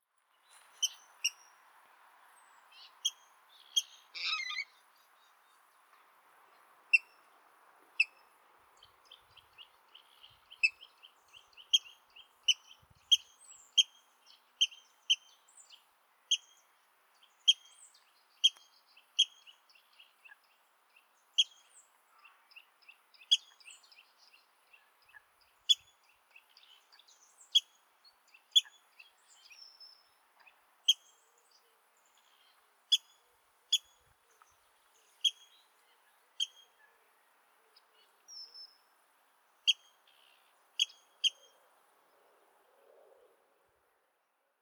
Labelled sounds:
Water Rail (Rallus aquaticus)
- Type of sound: call
- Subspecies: aquaticus
- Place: Oudergem/Rouge-Cloitre, Brussel, Belgium
- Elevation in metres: 80
- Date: 2022-07-14 08:30